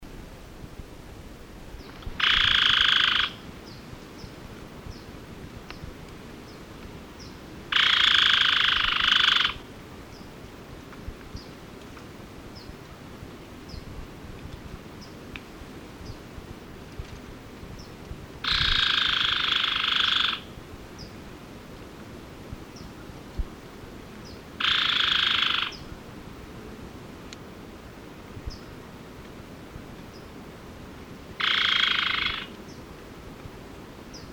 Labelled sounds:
Ash-colored Tapaculo (Myornis senilis)
- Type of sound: scold
- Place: Imbabura: 10 km NW Cuellaje, Cord. de Toisan, Ecuador
- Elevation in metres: 3050
- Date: 1991-09-16 09:00